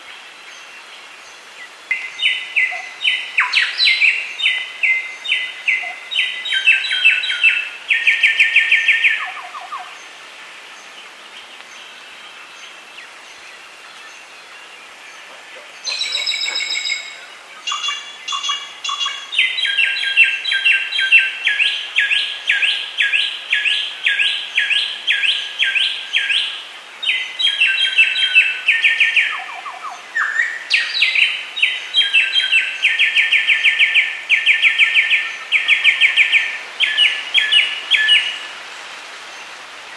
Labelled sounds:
Bare-throated Whistler (Pachycephala nudigula)
- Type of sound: song
- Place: Danau Rana Mese, Flores, Indonesia
- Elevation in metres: 1200
- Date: 2015-07-18 09:30